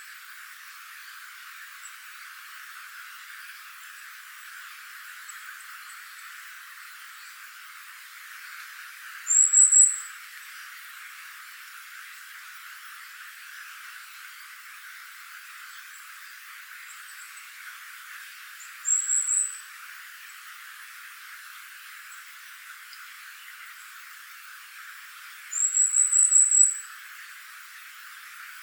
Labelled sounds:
Goldcrest (Regulus regulus)
- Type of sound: call